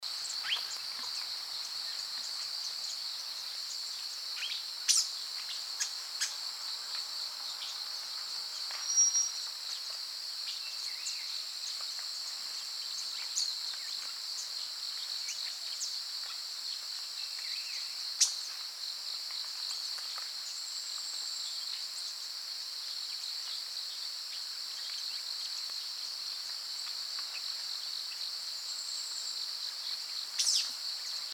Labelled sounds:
McGregor's Cuckooshrike (Malindangia mcgregori)
- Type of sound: call
- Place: New Bataan, Compostela Valley, Davao Region, Philippines
- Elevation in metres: 1200
- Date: 2020-02-15 07:53